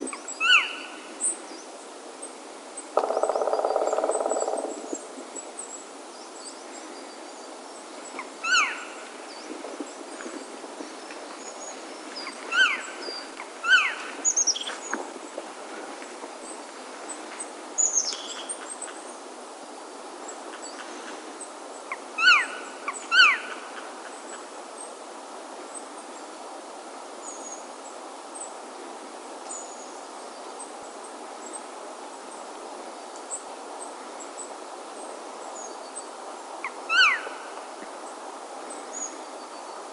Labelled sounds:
Black Woodpecker (Dryocopus martius)
- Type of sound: call
- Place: Augsburg, Siebentischwald, (NoBa), Germany
- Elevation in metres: 500
- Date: 2014-01-22 10:00
- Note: in mixed forest -- same Black Woodpecker as XC165240, XC165242, XC165241